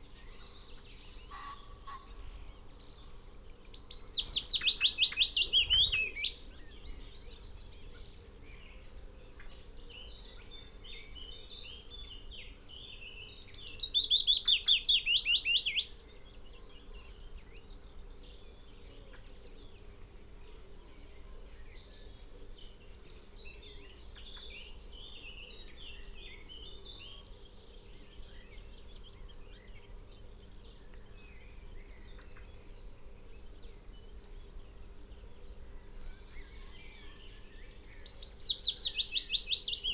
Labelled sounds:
Willow Warbler (Phylloscopus trochilus)
- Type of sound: song